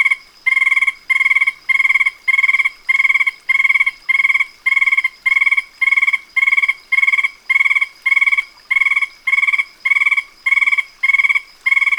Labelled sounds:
Tatama Tapaculo (Scytalopus alvarezlopezi)
- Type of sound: song